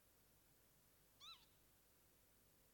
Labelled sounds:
Northern Lapwing (Vanellus vanellus)
- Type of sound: flight call, nocturnal flight call
- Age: adult
- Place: Kinloch, Isle of Rum, Scotland, United Kingdom
- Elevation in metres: 10
- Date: 2021-03-19 20:58